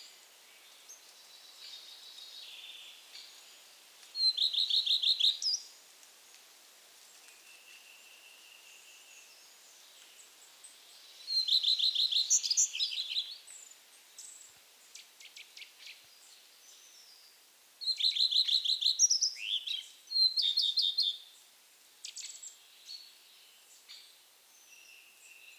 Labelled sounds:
Common Redstart (Phoenicurus phoenicurus)
- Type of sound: song